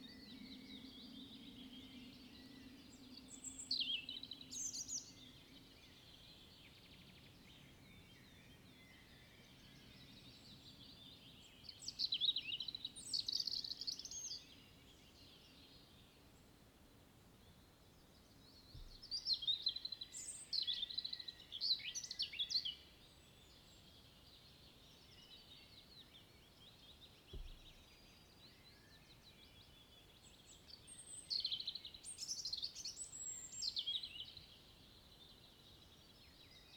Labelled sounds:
European Robin (Erithacus rubecula)
- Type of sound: song